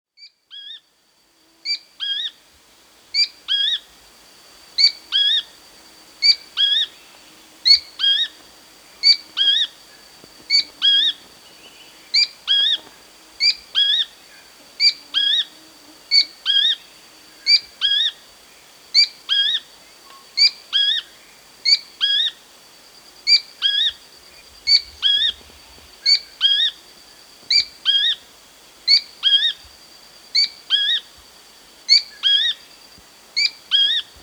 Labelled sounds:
Stripe-breasted Spinetail (Synallaxis cinnamomea)
- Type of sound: song
- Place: Cerro Humo, Paria Peninsula, Sucre, Venezuela
- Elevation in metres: 1500